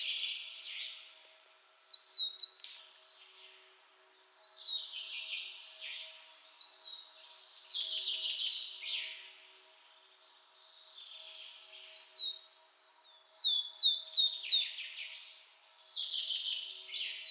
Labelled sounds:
Willow Tit (Poecile montanus)
- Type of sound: song